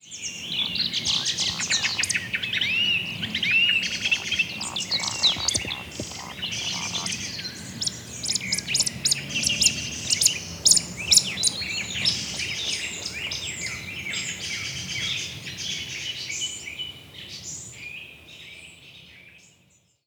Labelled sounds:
Eurasian Woodcock (Scolopax rusticola)
- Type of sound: call, song
- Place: Naturpark Stromberg-Heuchelberg, Baden-Württemberg, Germany
- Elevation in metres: 300
- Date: 2020-05-21 21:28